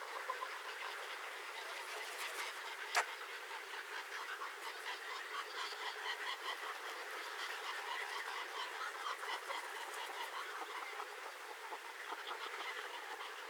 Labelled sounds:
Antarctic Petrel (Thalassoica antarctica)